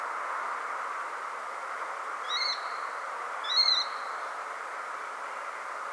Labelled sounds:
Little Grebe (Tachybaptus ruficollis)
- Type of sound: flight call
- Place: Bekemaheerd, Groningen, Groningen, Netherlands
- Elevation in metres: 0
- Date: 2018-10-19 23:00